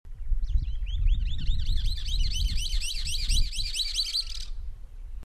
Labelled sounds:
Scimitar-billed Woodcreeper (Drymornis bridgesii)
- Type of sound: song
- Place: laguna bombacha, dep presidente hayes, Paraguay
- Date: 2008-10-17